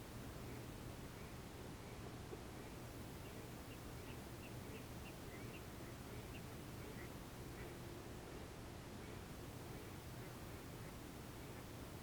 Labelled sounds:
Water Rail (Rallus aquaticus)
- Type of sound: flight call
- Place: Presly, Cher, Centre-Val de Loire, France
- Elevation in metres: 200
- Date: 2021-03-31 00:00
- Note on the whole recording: There's a other bird with the Anas...but wich one ?